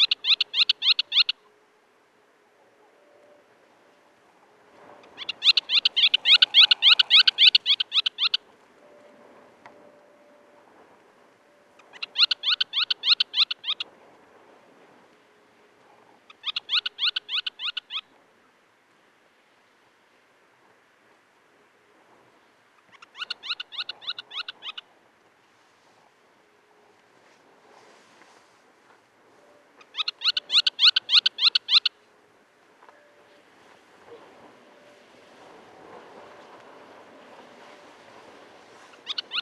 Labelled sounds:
Common Miner (Geositta cunicularia)